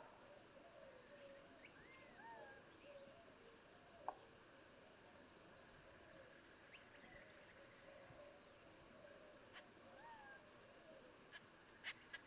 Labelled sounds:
Acorn Woodpecker (Melanerpes formicivorus)